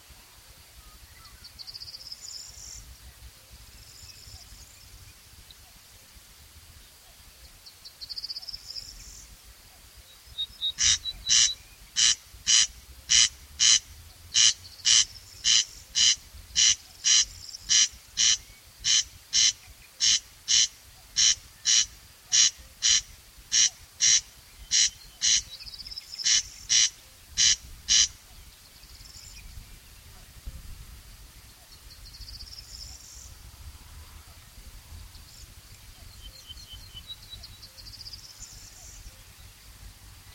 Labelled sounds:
Corn Crake (Crex crex)
- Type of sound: song